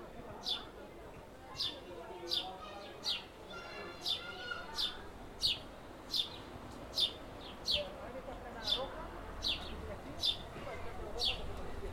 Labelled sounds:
House Sparrow (Passer domesticus)
- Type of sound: call